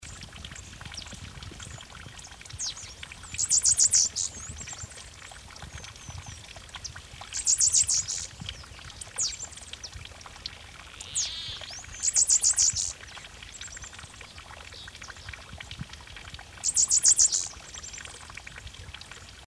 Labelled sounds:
Rusty Flowerpiercer (Diglossa sittoides)
- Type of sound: song
- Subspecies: sittoides
- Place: Salta: Finca El Candado, Argentina
- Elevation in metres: 2920
- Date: 2012-11-11 10:20
- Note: From conspicuous perch. Bushy canyon